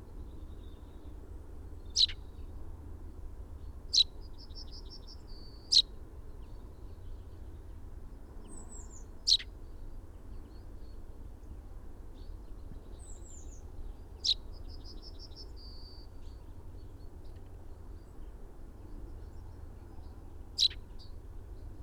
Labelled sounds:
Eurasian Tree Sparrow (Passer montanus)
- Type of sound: call